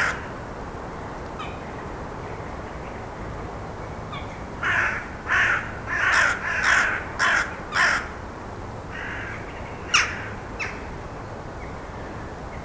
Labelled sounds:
Hooded Crow (Corvus cornix)